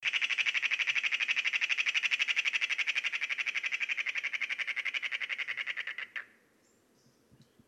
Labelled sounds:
Hispaniolan Lizard Cuckoo (Coccyzus longirostris)
- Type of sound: song
- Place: Rabo de Gato, Independencia, Dominican Republic
- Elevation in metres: 400
- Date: 2016-03-19 11:00